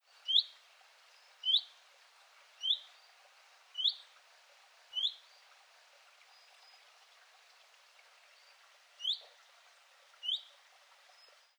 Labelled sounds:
Common Chaffinch (Fringilla coelebs)
- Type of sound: call
- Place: Underhill Farm, Peak National Park, Staffordshire, England, United Kingdom
- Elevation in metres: 340
- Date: 2019-04-03 10:00
- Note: atypical call from male for resident population?